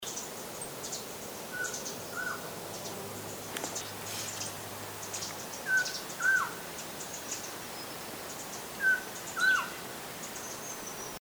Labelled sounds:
Crested Quetzal (Pharomachrus antisianus)
- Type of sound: song
- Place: Camino a las Torres - La Ruidosa, Colombia
- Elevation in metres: 2200
- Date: 2021-01-18 10:30